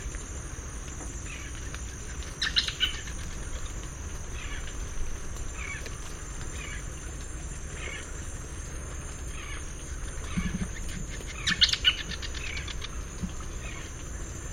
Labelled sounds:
Olive Honeyeater (Lichmera argentauris)
- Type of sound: call
- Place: Pulau Lusaolate, near Sawai, Seram, Indonesia
- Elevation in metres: 0
- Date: 2017-09-03 16:30